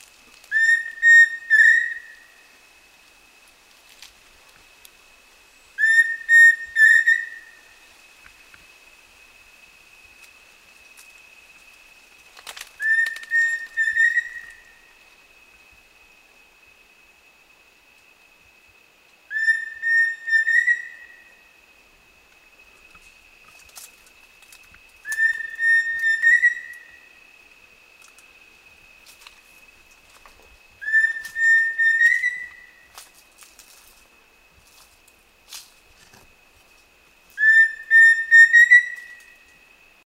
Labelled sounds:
Pheasant Cuckoo (Dromococcyx phasianellus)
- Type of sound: song